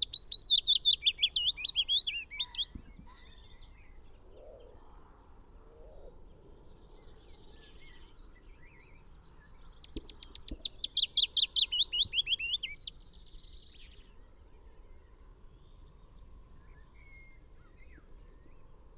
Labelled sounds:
Willow Warbler (Phylloscopus trochilus)
- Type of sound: song